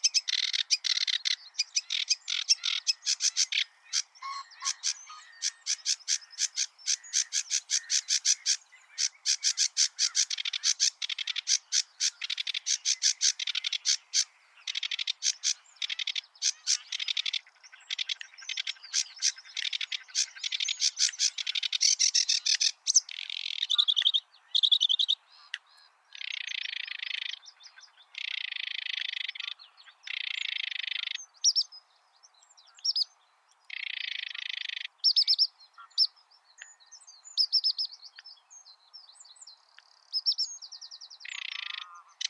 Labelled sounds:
Sedge Warbler (Acrocephalus schoenobaenus)
- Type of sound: song